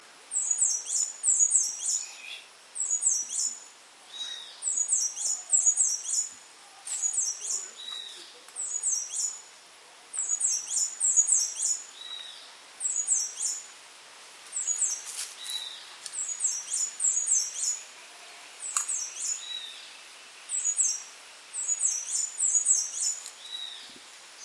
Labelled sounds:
Little Hermit (Phaethornis longuemareus)
- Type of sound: song
- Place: Sentier Vidal, Cayenne, French Guiana
- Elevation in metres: 30
- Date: 2019-03-23 16:30